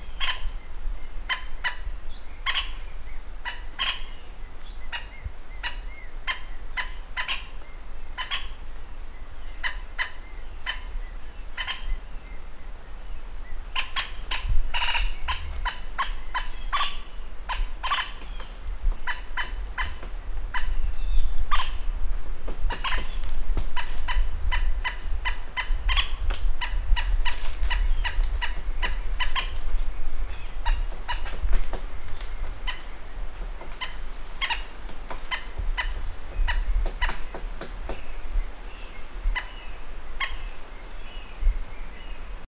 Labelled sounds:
Pale-billed Woodpecker (Campephilus guatemalensis)
- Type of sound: call